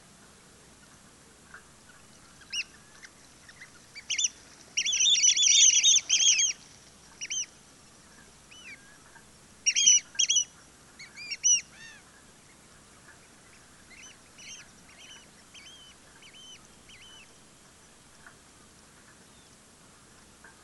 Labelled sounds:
Eurasian Oystercatcher (Haematopus ostralegus)
- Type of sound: nocturnal flight call
- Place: Ballycotton, County Cork, Ireland
- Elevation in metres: 0
- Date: 2022-07-26 02:00